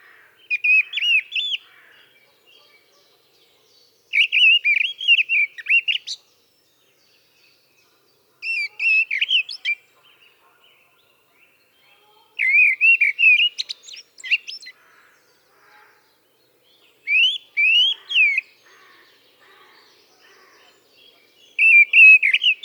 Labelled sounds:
Mistle Thrush (Turdus viscivorus)
- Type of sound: song